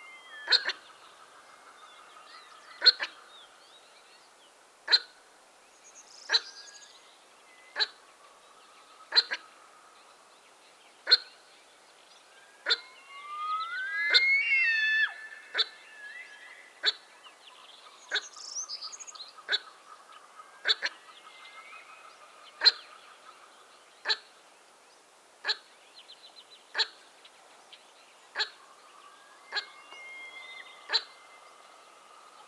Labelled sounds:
Altai Snowcock (Tetraogallus altaicus)